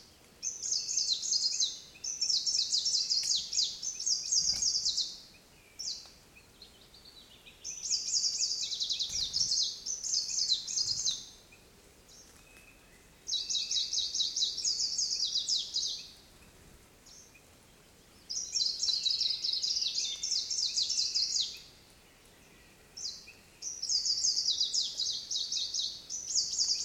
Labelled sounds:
Greenish Warbler (Phylloscopus trochiloides)
- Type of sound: song